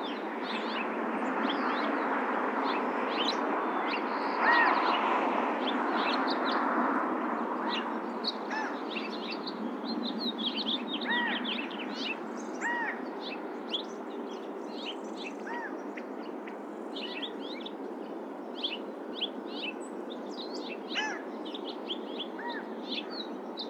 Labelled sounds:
California Quail (Callipepla californica)
- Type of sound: call